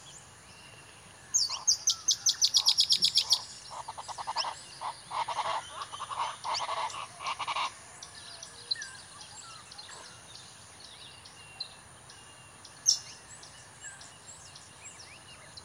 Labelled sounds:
Social Flycatcher (Myiozetetes similis)
- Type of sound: call, song
- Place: Piedras, Tolima, Colombia
- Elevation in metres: 650
- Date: 2022-04-17 08:40